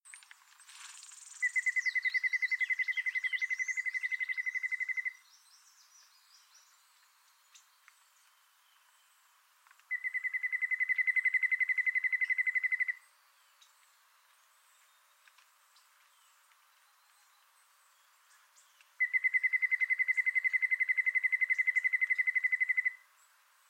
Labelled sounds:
Chestnut Antpitta (Grallaria blakei)
- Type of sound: song
- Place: Huánuco: Carpish Tunnel, Peru
- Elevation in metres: 2000
- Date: 2015-06-09 08:00